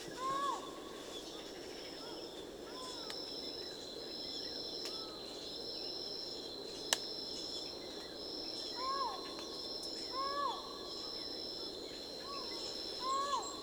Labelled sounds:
Collared Forest Falcon (Micrastur semitorquatus)
- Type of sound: song
- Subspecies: naso
- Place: Anton Lizzardo, Alvarado, Veracruz, Mexico
- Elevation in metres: 40
- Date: 2020-08-25 19:30